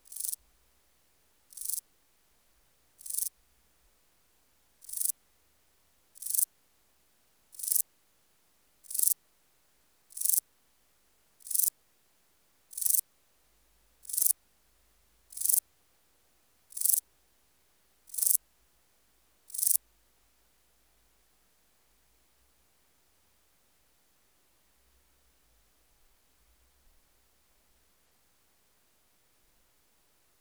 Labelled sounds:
Common Straw Grasshopper (Euchorthippus declivus)
- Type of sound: calling song